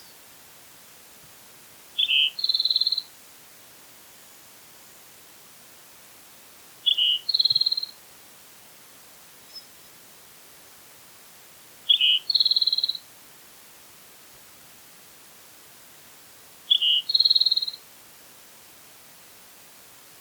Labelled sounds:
Spotted Towhee (Pipilo maculatus)
- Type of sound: song
- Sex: male
- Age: adult
- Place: Cucomungo Canyon, Inyo County, California, United States
- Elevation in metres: 1800
- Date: 2020-06-20 08:30
- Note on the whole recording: Tascam DR-05 ATR 6550 Mic Audacity